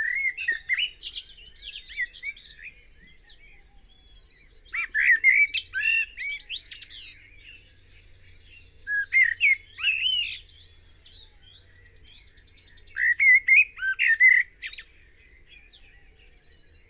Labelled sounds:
Common Blackbird (Turdus merula)
- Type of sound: song